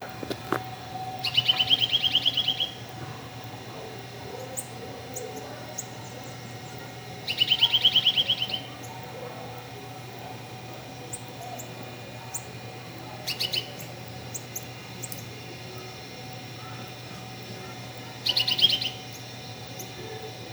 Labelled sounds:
Violaceous Euphonia (Euphonia violacea)
- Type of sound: song
- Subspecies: aurantiicollis
- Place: Itaipuaçu, Maricá, Rio de Janeiro, Brazil
- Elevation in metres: 10
- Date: 2021-11-06 15:40